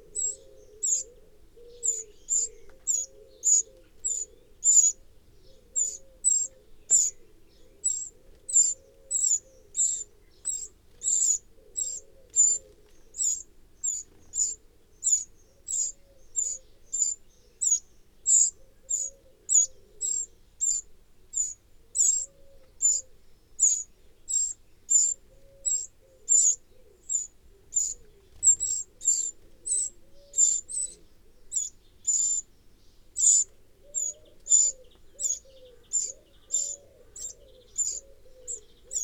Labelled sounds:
Eurasian Wren (Troglodytes troglodytes)